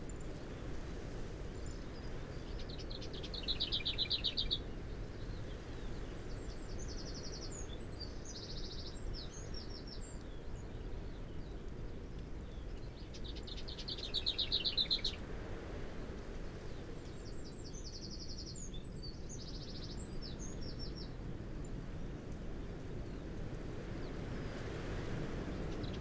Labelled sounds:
Lesser Whitethroat (Curruca curruca)
- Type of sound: song
- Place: Ryedale District (near West Lutton), North Yorkshire, England, United Kingdom
- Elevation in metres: 100
- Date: 2017-05-01 07:29